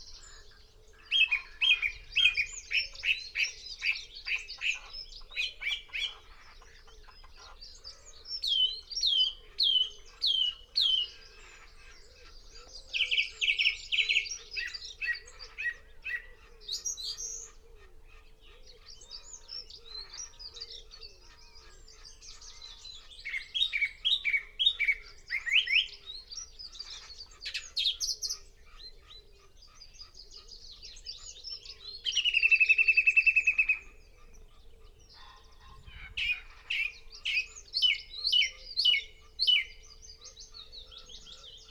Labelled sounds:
Song Thrush (Turdus philomelos)
- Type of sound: song